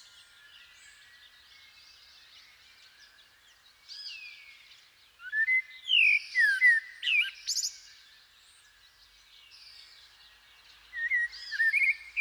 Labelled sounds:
Clay-colored Thrush (Turdus grayi)